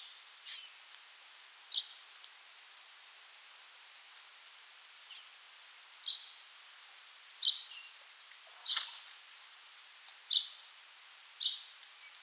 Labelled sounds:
Eurasian Crag Martin (Ptyonoprogne rupestris)
- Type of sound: alarm call, call, flight call, song
- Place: Parque Nacional de Monfragüe (near Torrejón el Rubio), Cáceres, Extremadura, Spain
- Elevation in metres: 260
- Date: 2018-07-01 07:00